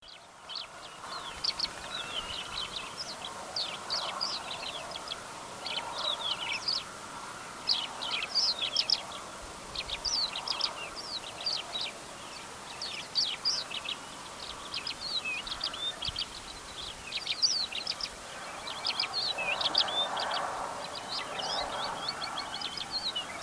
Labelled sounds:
Melodious Lark (Mirafra cheniana)
- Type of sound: song
- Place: Cradock, Stormberg District, Eastern Cape, South Africa
- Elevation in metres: 1300
- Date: 2018-02-09 07:00